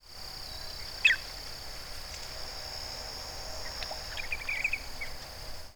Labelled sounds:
Stilt Sandpiper (Calidris himantopus)
- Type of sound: call
- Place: Brigantine National Wildlife Refuge, NJ, United States
- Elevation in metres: 0
- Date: 2021-07-31 08:17